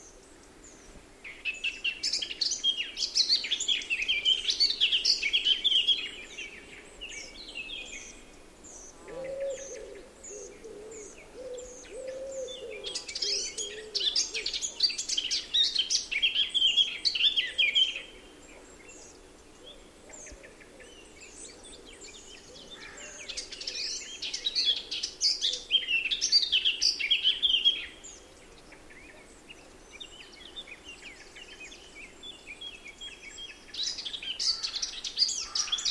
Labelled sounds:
Eurasian Blackcap (Sylvia atricapilla)
- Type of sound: song